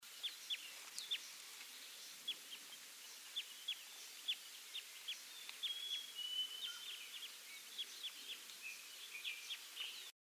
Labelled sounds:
Red Crossbill (Loxia curvirostra)
- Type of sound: flight call
- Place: above Fawnskin, San Bernardino Mountinas, San Bernardino County, California, United States
- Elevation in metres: 2300
- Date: 1997-05-20